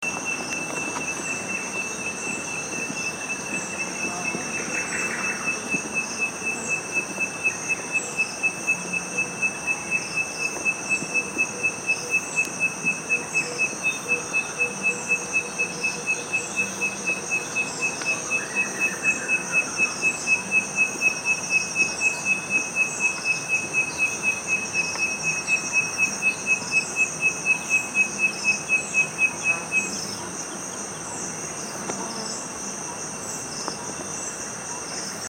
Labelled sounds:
Olive-green Camaroptera (Camaroptera chloronota)
- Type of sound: song
- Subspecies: kelsalli
- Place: Atewa Range, Ghana
- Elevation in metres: 800
- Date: 2013-03-09